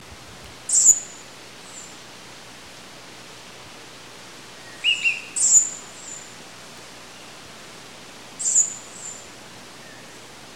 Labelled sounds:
Golden-browed Warbler (Basileuterus belli)
- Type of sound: call
- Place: Rancho El Cielo, Tamaulipas, Mexico
- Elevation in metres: 1000
- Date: 2000-06-04 15:00
- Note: ID certainty 100%. (Archiv. tape 103 side B track 26 seq. C)